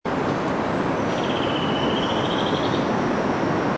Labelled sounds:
Striped Woodcreeper (Xiphorhynchus obsoletus)
- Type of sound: song
- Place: Brazil Portel, state of Pará, Brazil
- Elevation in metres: 70
- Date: 2007-02-16 10:30